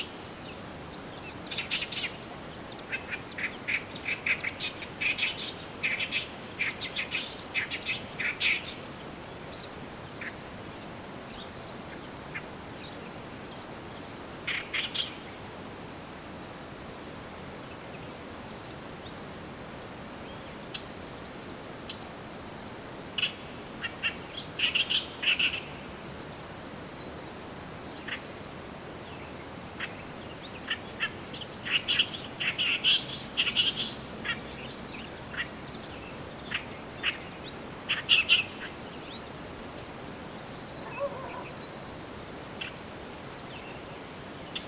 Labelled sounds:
Clamorous Reed Warbler (Acrocephalus stentoreus)
- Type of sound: song
- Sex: male
- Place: Salalah, Dhofar Governorate, Oman
- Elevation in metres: 100
- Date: 2023-10-30 06:00
- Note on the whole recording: Sound of the torrent water in background. +6dB